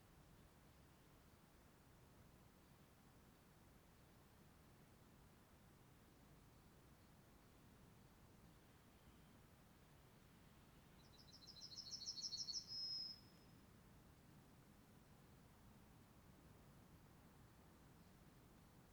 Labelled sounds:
Yellowhammer (Emberiza citrinella)
- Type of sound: song